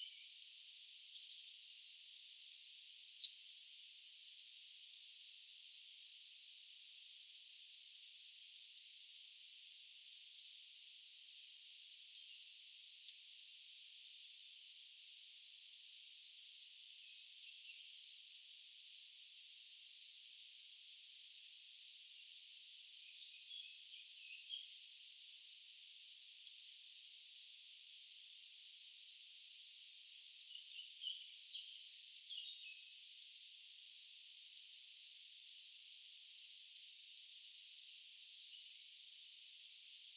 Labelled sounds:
European Robin (Erithacus rubecula)
- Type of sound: call